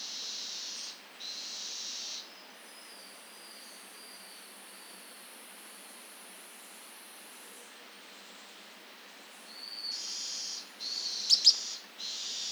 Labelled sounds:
Scaled Antbird (Drymophila squamata)